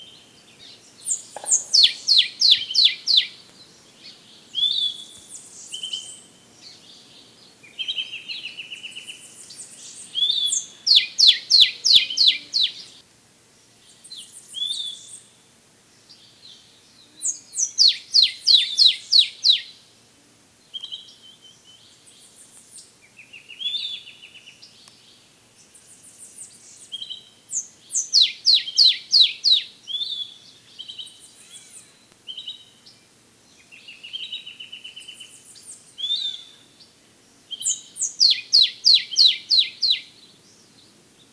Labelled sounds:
Green-backed Sparrow (Arremonops chloronotus)
- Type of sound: song
- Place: Bonampak, Chiapas, Mexico
- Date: 2003-04-09 09:45
- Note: ID certainty 100%. (Archiv. tape 163 side A track 21 seq. A)